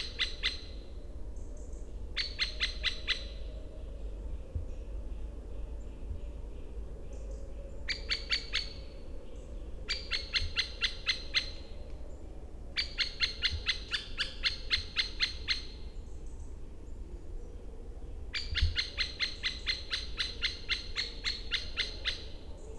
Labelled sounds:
Middle Spotted Woodpecker (Dendrocoptes medius)
- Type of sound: call